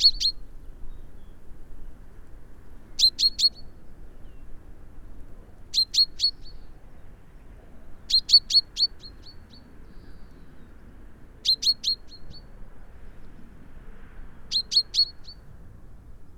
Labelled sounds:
Common Chaffinch (Fringilla coelebs)
- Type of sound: call